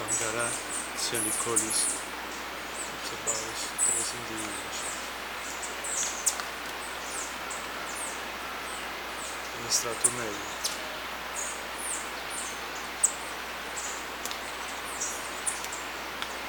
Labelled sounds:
Blue-necked Tanager (Stilpnia cyanicollis)
- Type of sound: song